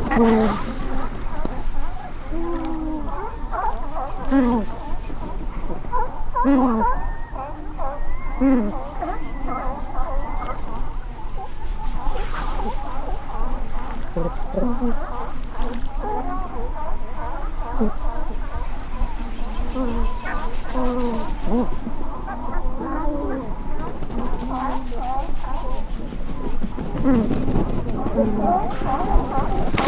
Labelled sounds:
Pelagic Cormorant (Urile pelagicus)
- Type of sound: call